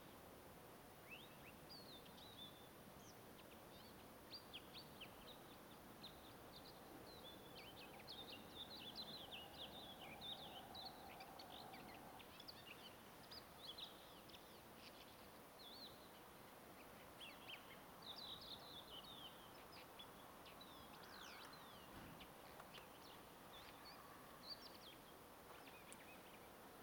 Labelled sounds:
Crested Lark (Galerida cristata)
- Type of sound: song